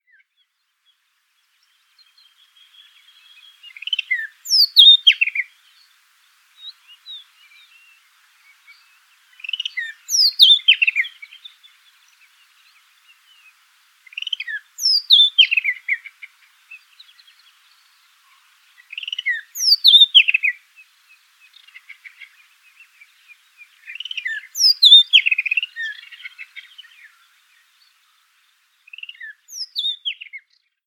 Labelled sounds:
Chestnut-vented Warbler (Curruca subcoerulea)
- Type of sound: call
- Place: City of Matlosana, Southern DC, North West, South Africa
- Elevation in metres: 1400
- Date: 2020-01-15 06:30
- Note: Calling from inside thick bush